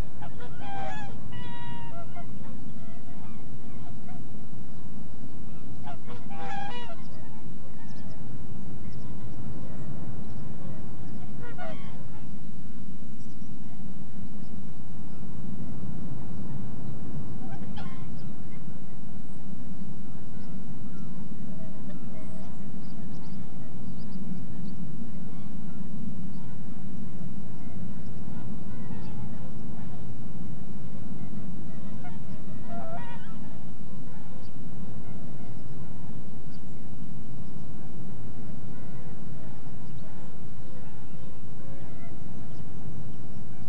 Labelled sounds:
Whooper Swan (Cygnus cygnus)
- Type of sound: flight call